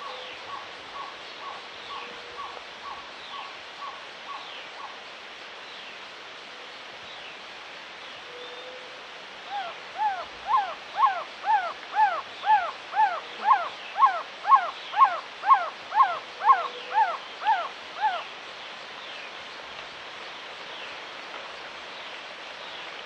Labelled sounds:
Black-tailed Trogon (Trogon melanurus)
- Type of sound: song